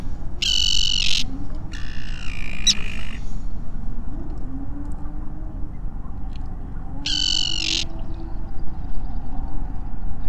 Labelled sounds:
Common Tern (Sterna hirundo)
- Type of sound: alarm call, call, flight call
- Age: adult
- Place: Ulaanbaatar, Xan-Uul, Ulaanbaatar, Mongolia
- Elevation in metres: 1200
- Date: 2023-05-21 11:49